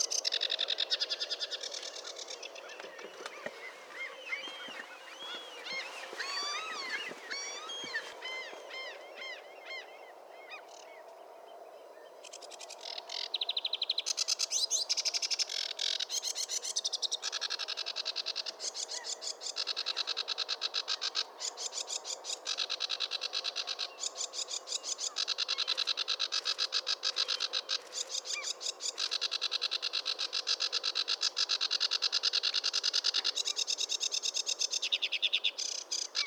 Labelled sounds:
Sedge Warbler (Acrocephalus schoenobaenus)
- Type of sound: song